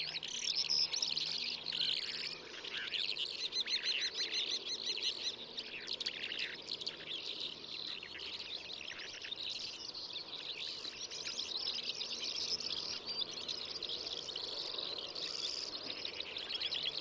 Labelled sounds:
Calandra Lark (Melanocorypha calandra)